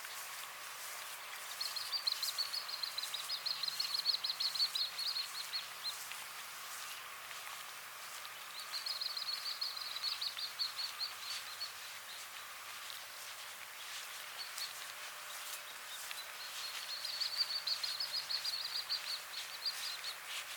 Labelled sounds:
Little Grebe (Tachybaptus ruficollis)
- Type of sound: call